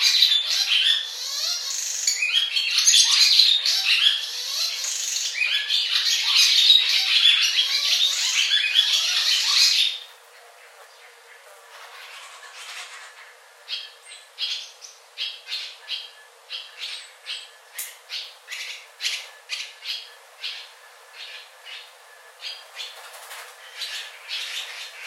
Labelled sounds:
Barn Swallow (Hirundo rustica)